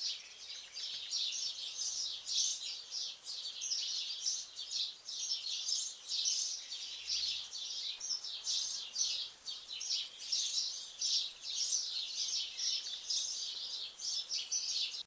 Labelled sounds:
House Sparrow (Passer domesticus)